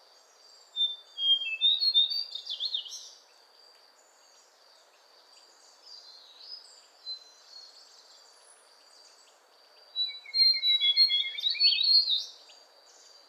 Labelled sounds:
Lesser Shortwing (Brachypteryx leucophris)
- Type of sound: song